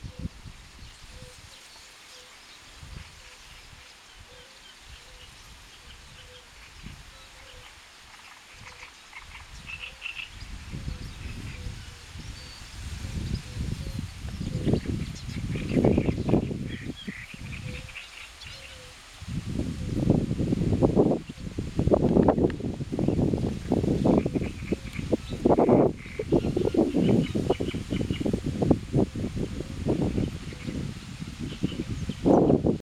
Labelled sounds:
Great Reed Warbler (Acrocephalus arundinaceus)
- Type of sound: song